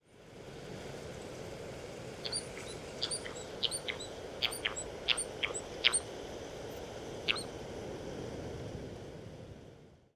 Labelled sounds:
White Tern (Gygis alba)
- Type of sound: call
- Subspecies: candida
- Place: Anaa, Îles Tuamotu, Îles Tuamotu-Gambier, France
- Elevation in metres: 0
- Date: 2021-01-20 16:20